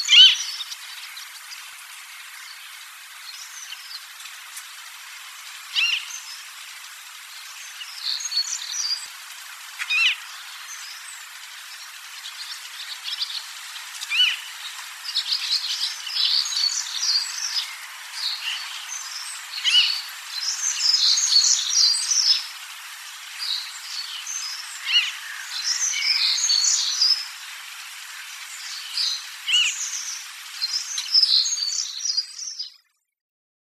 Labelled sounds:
Western Marsh Harrier (Circus aeruginosus)